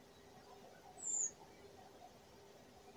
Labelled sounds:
Redwing (Turdus iliacus)
- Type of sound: nocturnal flight call
- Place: Kupina, Općina Oprisavci, Brodsko-posavska županija, Croatia
- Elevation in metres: 80
- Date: 2021-01-12 22:14